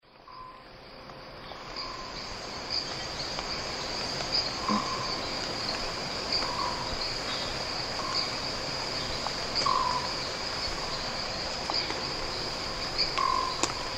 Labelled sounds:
Synapturanus mirandaribeiroi
- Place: Amazonas, Reserva Ducke, Brazil
- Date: 1985-11-07 18:30
- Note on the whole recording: ID by Hoogmoed: Synapturanus mirandaribeiroi